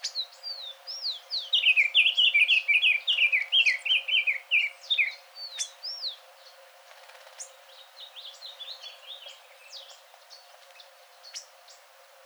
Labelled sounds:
Diademed Tanager (Stephanophorus diadematus)
- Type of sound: song